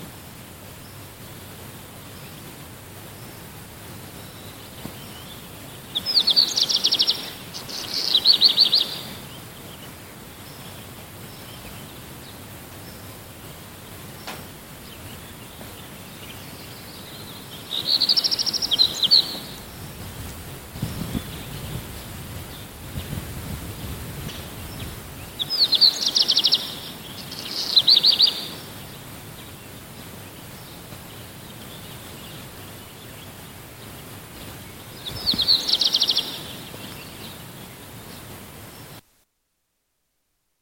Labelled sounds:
Common Redstart (Phoenicurus phoenicurus)
- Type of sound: song